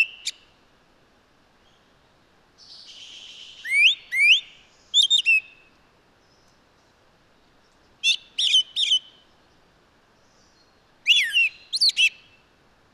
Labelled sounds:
Grey-winged Blackbird (Turdus boulboul)
- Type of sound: song